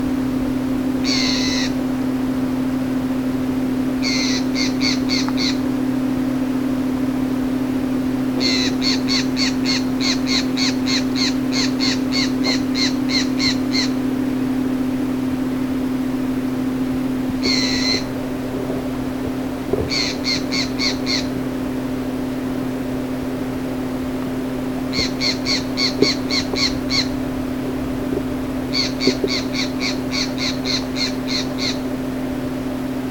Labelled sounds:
Green Jay (Cyanocorax luxuosus)
- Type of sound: call
- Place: Quintana Roo, Coba Ruins, Mexico
- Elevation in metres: 20
- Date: 1989-02-21
- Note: Recorder noise in background